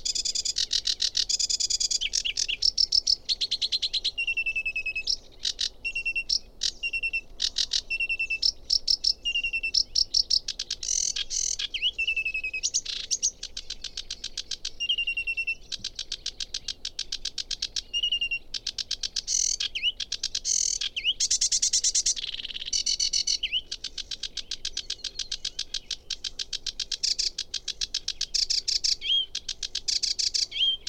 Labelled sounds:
Sedge Warbler (Acrocephalus schoenobaenus)
- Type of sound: song